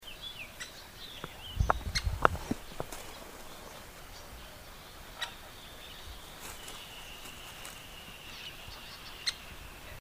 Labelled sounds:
Yellow-crowned Woodpecker (Leiopicus mahrattensis)
- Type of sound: call
- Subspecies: aurocristatus
- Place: Western Siem Pang area 1, Cambodia
- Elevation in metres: 74
- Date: 2011-02-15 06:30